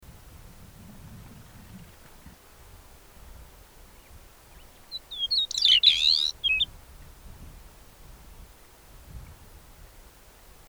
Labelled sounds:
White-throated Bush Chat (Saxicola insignis)
- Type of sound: song
- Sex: male
- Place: Barig, stony ridges, Nariinteel, Övörkhangai, Mongolia
- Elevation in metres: 2800
- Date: 2017-05-31 16:14